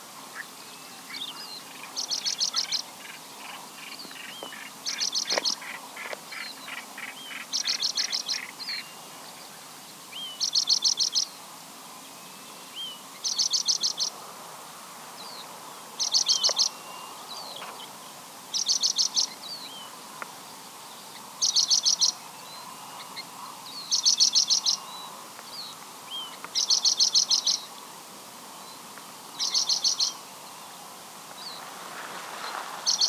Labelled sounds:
African Pipit (Anthus cinnamomeus)
- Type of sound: song